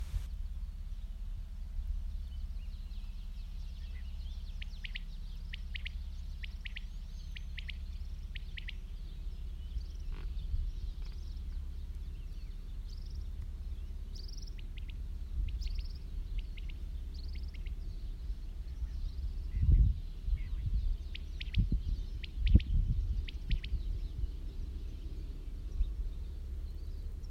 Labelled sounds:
Common Quail (Coturnix coturnix)
- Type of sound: song
- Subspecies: conturbans
- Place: Terceira Island, Açores, Portugal
- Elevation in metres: 140
- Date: 2019-07-14 08:00